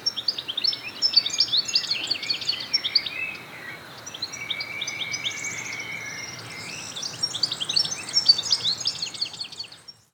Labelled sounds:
European Goldfinch (Carduelis carduelis)
- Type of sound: song